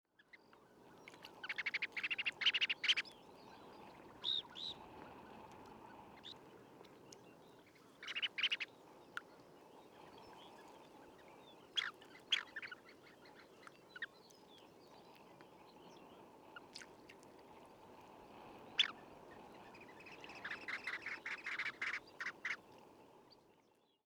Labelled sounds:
Red Phalarope (Phalaropus fulicarius)
- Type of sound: call, song
- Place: Barrow, North Slope Borough, Alaska, United States
- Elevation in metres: 0
- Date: 2017-06-14 08:39